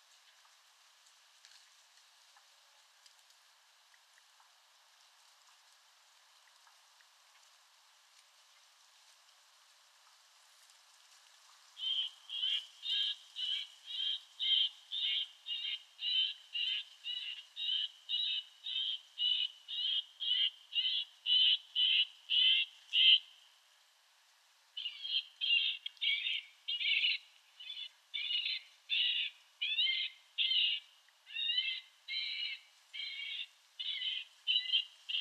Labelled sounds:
Loggerhead Shrike (Lanius ludovicianus)